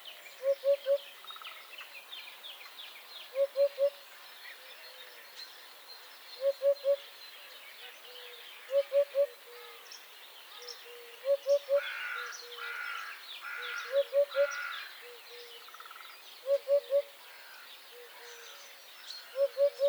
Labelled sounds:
Eurasian Hoopoe (Upupa epops)